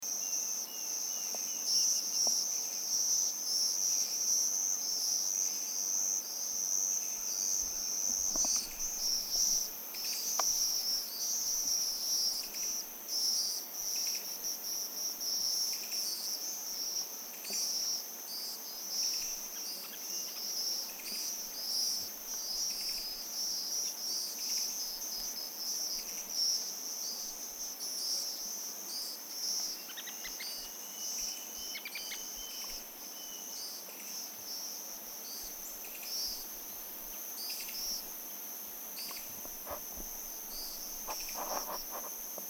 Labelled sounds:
Neotropical Palm Swift (Tachornis squamata)
- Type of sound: flight call
- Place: Três Lagoas, Mato Grosso do Sul, Brazil
- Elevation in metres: 320
- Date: 2013-03-22 07:00
- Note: FNJV 29762 - Casa da Floresta